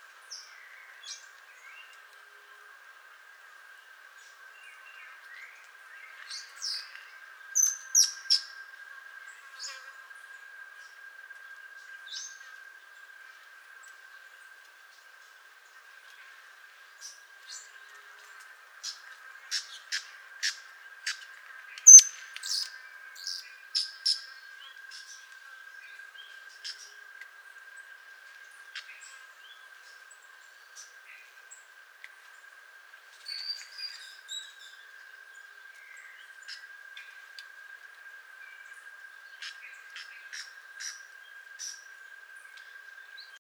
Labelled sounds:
Berylline Hummingbird (Saucerottia beryllina)
- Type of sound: call
- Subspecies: devillei
- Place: Paval, Chiapas, Mexico
- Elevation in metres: 800
- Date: 2015-03-28 13:19
- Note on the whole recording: calls and interaction calls while foraging around flowering coffee bushes; mostly raspy calls, but also the squeaks in the sequence after 1:07; subspecies treatment seems to vary substantially; my subspecies choice seems to follow Friedmann, Griscom, and Moore and IOC, but cf HBW vol. 5; in any case, part of the southern group